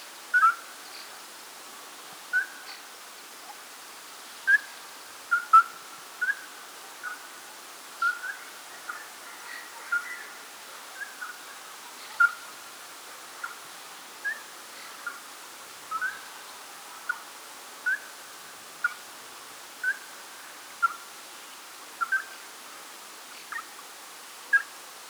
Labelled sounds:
Moustached Turca (Pteroptochos megapodius)